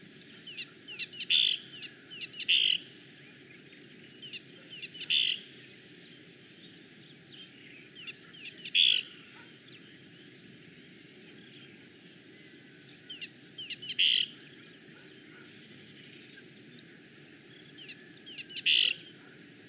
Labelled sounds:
Rattling Cisticola (Cisticola chiniana)
- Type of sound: song
- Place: Lake Chala, Tanzania
- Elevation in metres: 950
- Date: 2011-11-26 07:30